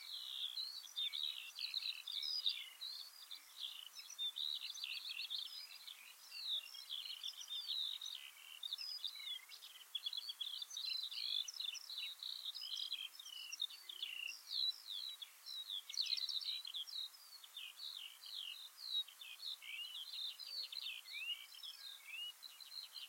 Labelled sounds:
Eurasian Skylark (Alauda arvensis)